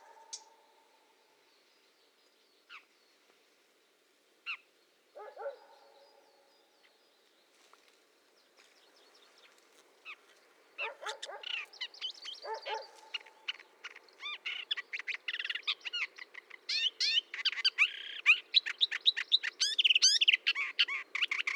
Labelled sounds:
Thick-billed Warbler (Arundinax aedon)
- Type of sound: song